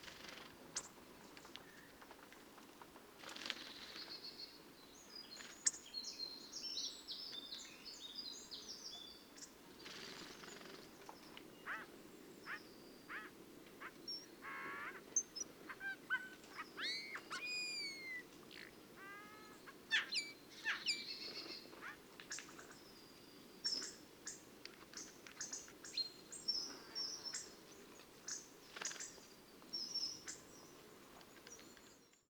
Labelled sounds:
Hawfinch (Coccothraustes coccothraustes)